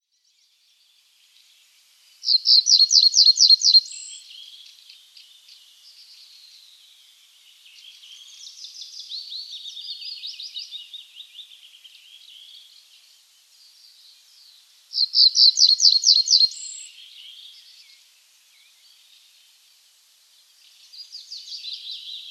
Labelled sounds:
Common Reed Bunting (Emberiza schoeniclus)
- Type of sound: song
- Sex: male
- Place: Tammisalo, Helsinki, Uusimaa, Finland
- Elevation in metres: 0
- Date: 2020-05-08 05:55